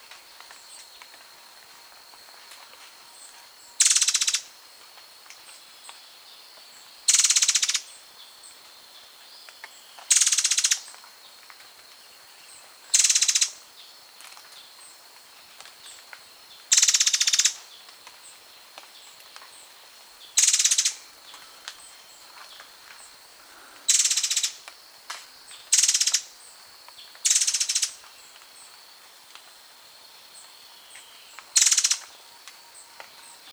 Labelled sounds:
Ferruginous Antbird (Drymophila ferruginea)
- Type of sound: call